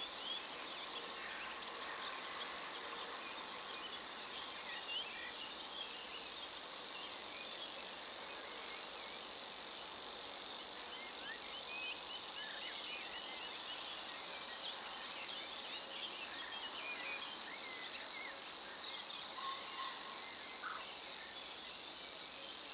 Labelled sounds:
Savi's Warbler (Locustella luscinioides)